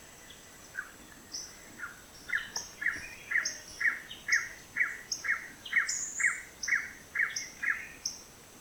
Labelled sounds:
Grey Antbird (Cercomacra cinerascens)
- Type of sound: call
- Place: Cidelândia, Reserva da Suzano, Maranhão: BR, Brazil
- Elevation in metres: 320
- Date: 2022-12-03 11:17